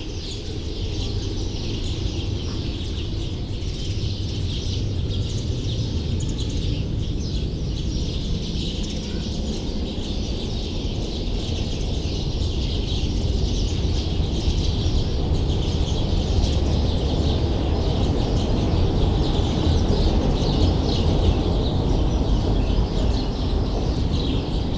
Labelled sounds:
House Sparrow (Passer domesticus)
- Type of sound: song